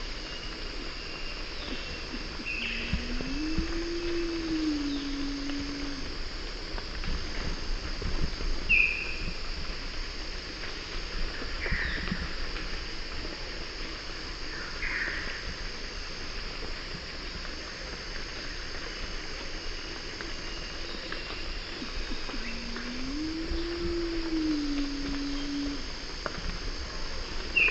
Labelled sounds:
Purple-tailed Imperial Pigeon (Ducula rufigaster)
- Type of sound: song
- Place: Kota Waisai, Kabupaten Raja Ampat, Papua Barat, Indonesia
- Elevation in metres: 30
- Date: 2017-09-07 08:00